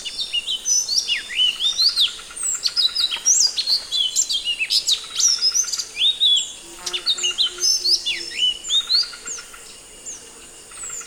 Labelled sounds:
Tessmann's Flycatcher (Muscicapa tessmanni)
- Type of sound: song
- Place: Nyamibe Forest (Bonkro), Ghana
- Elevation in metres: 280
- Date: 2018-02-12 09:00